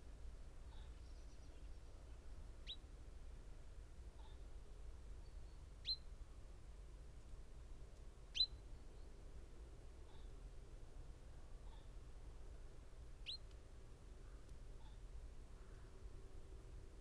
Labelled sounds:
Common Chaffinch (Fringilla coelebs)